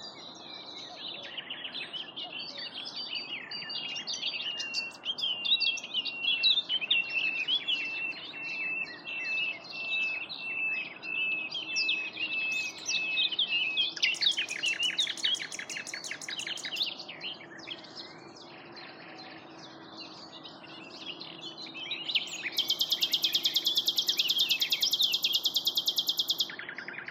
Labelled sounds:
Common Nightingale (Luscinia megarhynchos)
- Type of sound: song